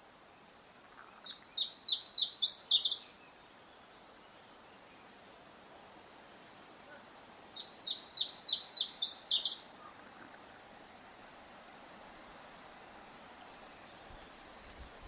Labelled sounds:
Iberian Chiffchaff (Phylloscopus ibericus)
- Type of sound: song